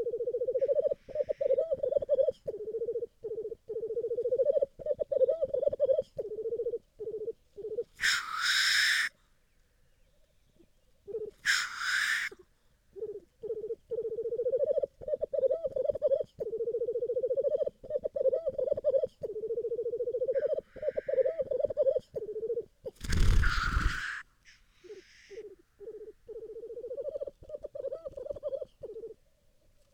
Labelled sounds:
Black Grouse (Lyrurus tetrix)